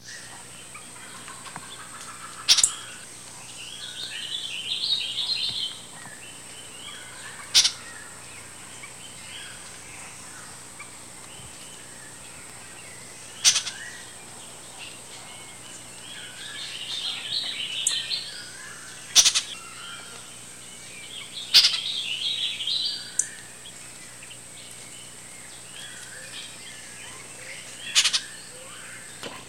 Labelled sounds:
Spotted Wren (Campylorhynchus gularis)
- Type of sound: call
- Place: El Naranjo area, San Luis Potosí, Mexico
- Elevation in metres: 200
- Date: 2000-06-06 10:00
- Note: ID certainty 100%. (Archiv. tape 104 side B track 16 seq. A)